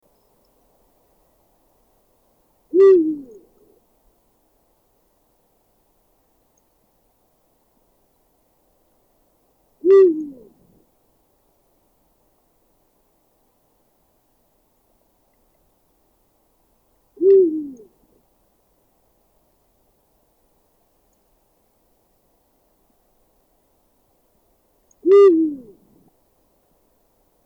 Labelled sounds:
Eurasian Eagle-Owl (Bubo bubo)
- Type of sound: call
- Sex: male
- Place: Biri - Honne, County of Oppland, Norway
- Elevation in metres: 240
- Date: 2013-03-03 22:00
- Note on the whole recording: No modification, intervals are authentic - Nagra LB- player, Rode NTG 8 - shotgun mic was used